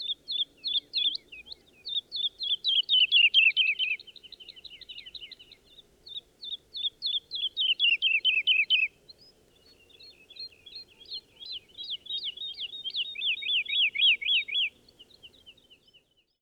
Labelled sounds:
Woodlark (Lullula arborea)
- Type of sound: song